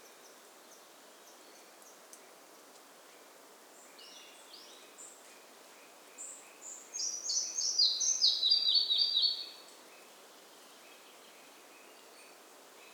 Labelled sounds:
Red-breasted Flycatcher (Ficedula parva)
- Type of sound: song